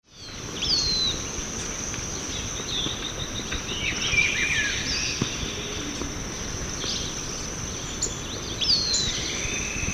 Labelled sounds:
Saffron Siskin (Spinus siemiradzkii)
- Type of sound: flight call
- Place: Manabí: Río Ayampe, Ecuador
- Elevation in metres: 50
- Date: 1991-12-31